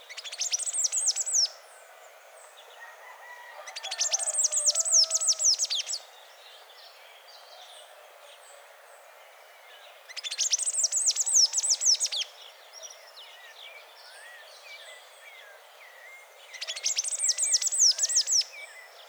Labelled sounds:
Palm Tanager (Thraupis palmarum)
- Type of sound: song
- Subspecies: violilavata
- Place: Mindo, Pichincha, Ecuador
- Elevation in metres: 1200
- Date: 2023-01-06 06:30